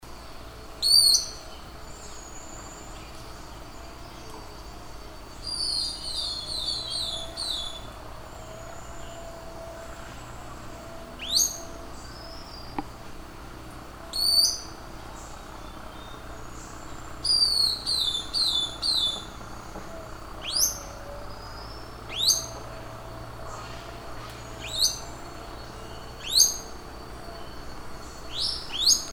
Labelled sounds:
Long-tailed Broadbill (Psarisomus dalhousiae)
- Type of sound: call, song
- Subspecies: psittacinus
- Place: Gunung Berembun, Cameron Highlands, Pahang, Malaysia
- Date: 2010-06-03 11:20